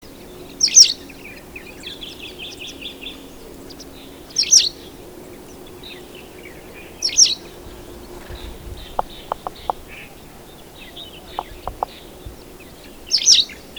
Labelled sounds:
White Wagtail (Motacilla alba)
- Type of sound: call
- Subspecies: leucopsis
- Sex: male
- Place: “ Near Cixi” Hangzhou Bay Wetlands Centre, China
- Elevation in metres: 3
- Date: 2011-10-12 11:00